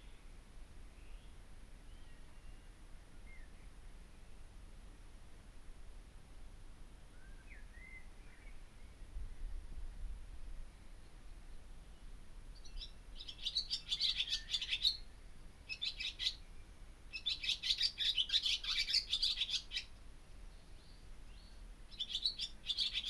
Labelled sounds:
Barn Swallow (Hirundo rustica)